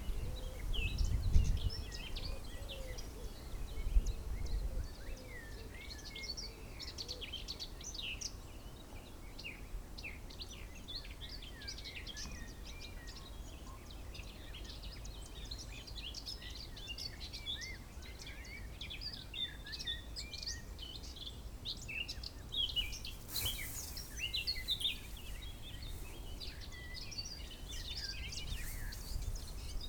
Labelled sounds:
Garden Warbler (Sylvia borin)
- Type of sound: song